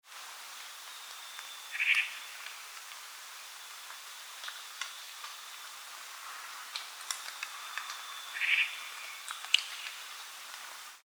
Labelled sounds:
Rwenzori Batis (Batis diops)
- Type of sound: call
- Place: Mgahinga National Park, Kisoro, Uganda
- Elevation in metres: 2400
- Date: 2015-02-24 10:27
- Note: One of the individuals featured in XC233776. Habitat: primary montane forest